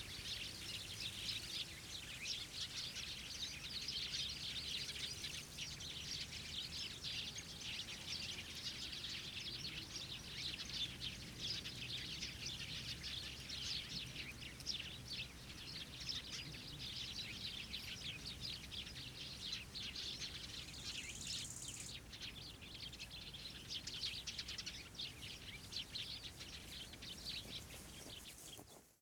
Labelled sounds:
Eurasian Tree Sparrow (Passer montanus)
- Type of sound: call